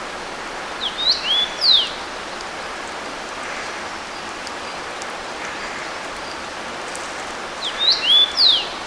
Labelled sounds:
Common Rosefinch (Carpodacus erythrinus)
- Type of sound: song
- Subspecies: roseatus
- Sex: male
- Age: adult
- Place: Lulang, Xizang, China
- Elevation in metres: 2900
- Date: 2016-06-26 10:30